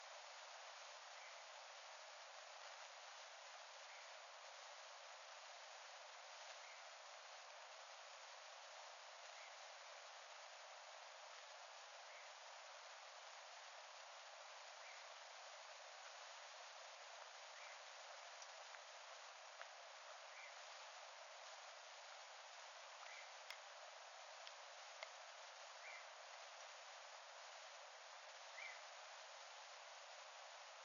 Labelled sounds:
Hooded Tinamou (Nothocercus nigrocapillus)
- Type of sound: song
- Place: Provincia de Paucartambo, Qosqo, Peru
- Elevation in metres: 2900
- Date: 2017-11-25 10:00